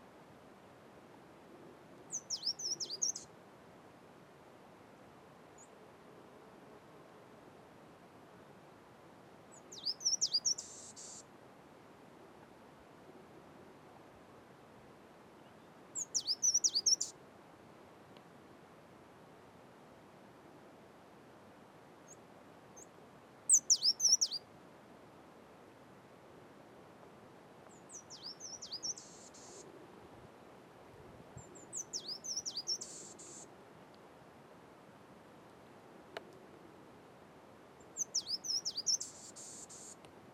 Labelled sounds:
Fairy Flycatcher (Stenostira scita)
- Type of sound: song